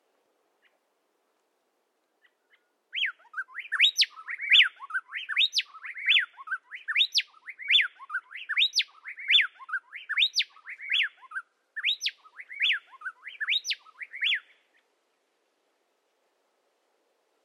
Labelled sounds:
Plain-tailed Wren (Pheugopedius euophrys)
- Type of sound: duet
- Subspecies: euophrys
- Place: Calacali (near Quito), Distrito Metropolitano de Quito, Pichincha, Ecuador
- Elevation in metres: 2800
- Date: 2016-01-26 09:00